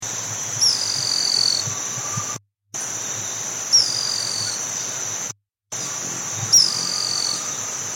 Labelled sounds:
Plain Inezia (Inezia inornata)
- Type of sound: call
- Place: Río San Antonio, La Paz, Bolivia
- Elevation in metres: 300
- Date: 1997-08-16 17:56
- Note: Certainty: 90%. Intervals were removed. Bird was seen well, and had absolutely no yellow below. Showed only slight non-vocal response to playback. One bird 4-6 m up in bushes and small trees of a small vegetation patch on gravel bar near the river. cd